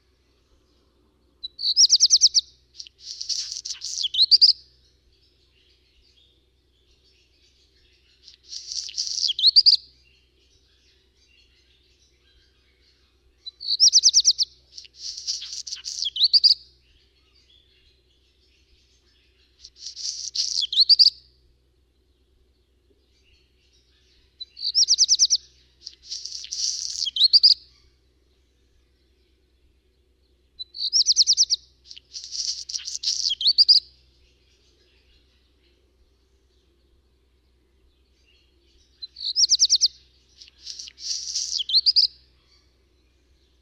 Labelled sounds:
Black Redstart (Phoenicurus ochruros)
- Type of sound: song